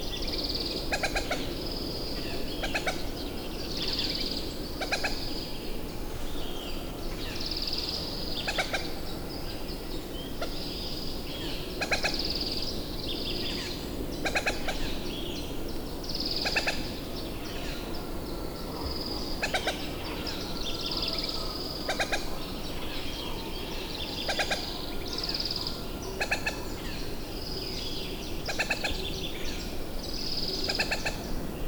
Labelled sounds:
Chestnut-throated Huet-huet (Pteroptochos castaneus)